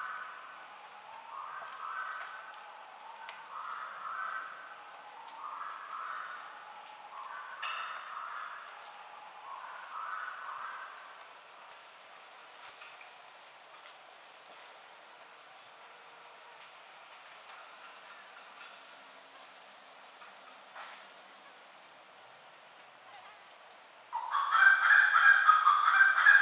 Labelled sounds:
Russet-naped Wood Rail (Aramides albiventris)
- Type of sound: song